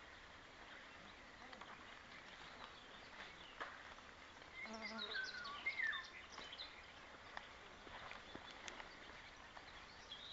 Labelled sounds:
Eurasian Penduline Tit (Remiz pendulinus)